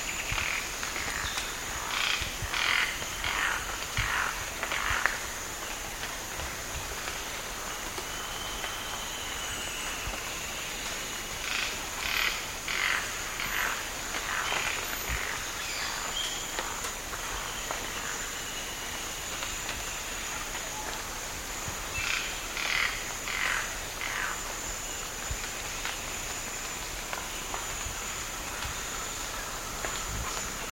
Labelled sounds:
Guianan Toucanet (Selenidera piperivora)
- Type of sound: call